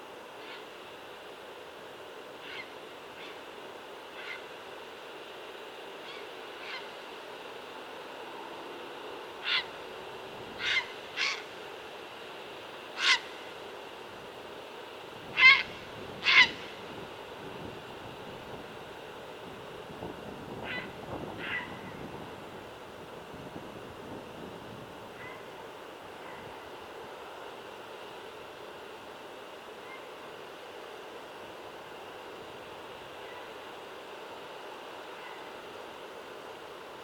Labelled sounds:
Grey Heron (Ardea cinerea)
- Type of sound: nocturnal flight call